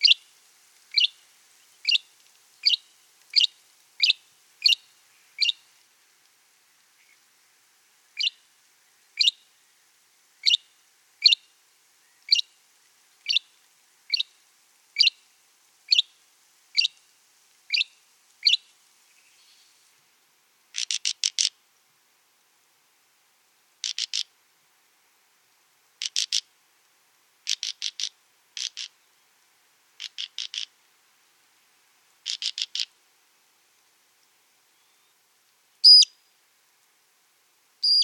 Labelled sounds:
Great Grey Shrike (Lanius excubitor)
- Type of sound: song